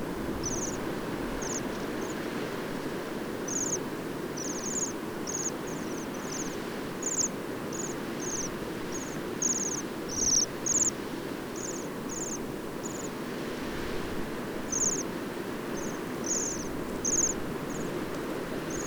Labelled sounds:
Bohemian Waxwing (Bombycilla garrulus)
- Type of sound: call